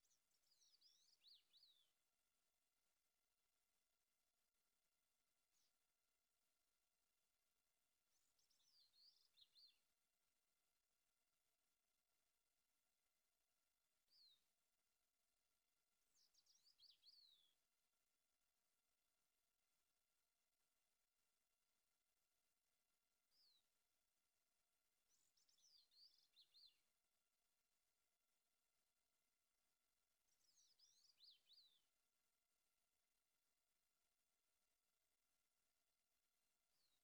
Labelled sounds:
Grey-cheeked Thrush (Catharus minimus)
- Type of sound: song